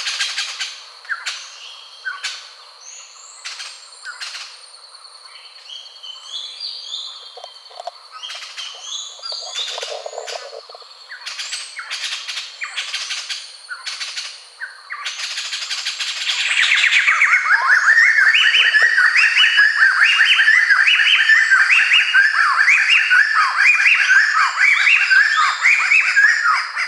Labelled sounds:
Black-hooded Laughingthrush (Garrulax milleti)
- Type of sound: call, song
- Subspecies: milleti
- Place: West of Ho Tuyen Lam Lake, Vietnam
- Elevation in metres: 1500
- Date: 2023-03-17 16:30